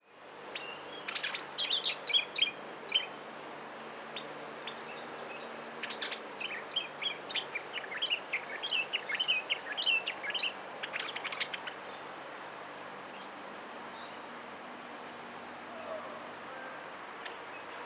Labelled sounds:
Common Bulbul (Pycnonotus barbatus)
- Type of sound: song, subsong
- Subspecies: barbatus
- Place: Bizerte North, Bizerte, Tunisia
- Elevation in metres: 0
- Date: 2016-02-02 11:05